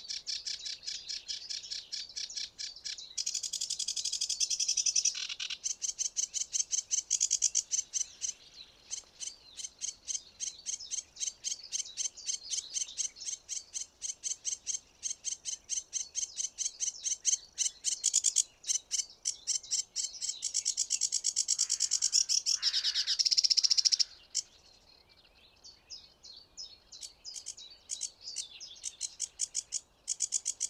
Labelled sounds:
Sedge Warbler (Acrocephalus schoenobaenus)